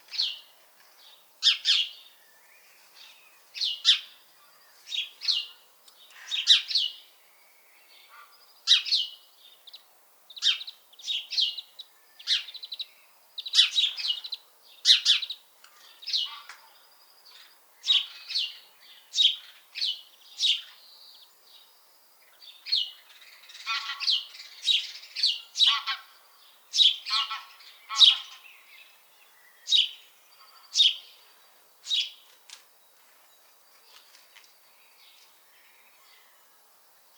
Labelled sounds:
House Sparrow (Passer domesticus)
- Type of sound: song